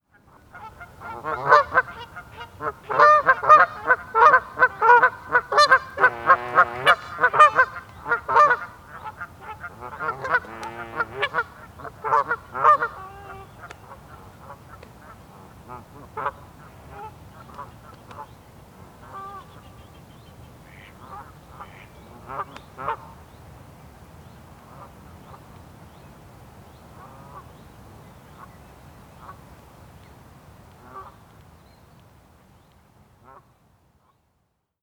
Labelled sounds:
Canada Goose (Branta canadensis)
- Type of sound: call
- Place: Draycote Water, Rugby, Warwickshire, England, United Kingdom
- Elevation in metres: 90
- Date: 2021-03-23 17:29